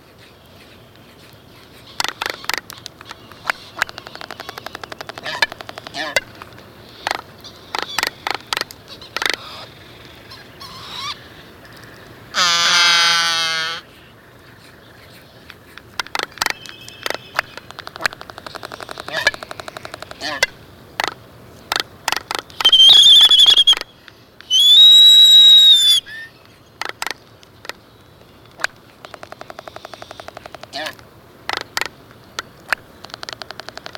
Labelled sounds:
Laysan Albatross (Phoebastria immutabilis)